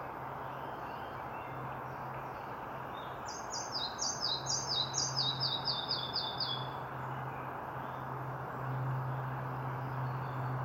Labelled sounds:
Red-breasted Flycatcher (Ficedula parva)
- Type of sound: song